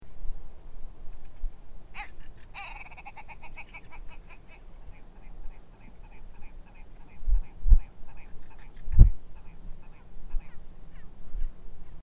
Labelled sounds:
Willow Ptarmigan (Lagopus lagopus)
- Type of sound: call
- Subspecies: scotica
- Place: Great Britain (near Coedpoeth), Wrexham Principal Area, Wales, United Kingdom
- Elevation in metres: 400
- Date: 2019-12-04 07:00
- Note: Pre-dawn calls from birds on moorland